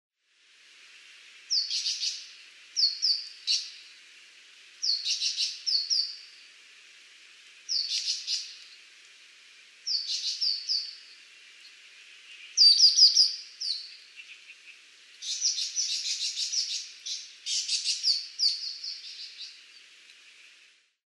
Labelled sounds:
Common Square-tailed Drongo (Dicrurus ludwigii)
- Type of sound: call
- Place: Magoebaskloof, Tzaneen, Limpopo, South Africa
- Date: 2013-02-05 11:00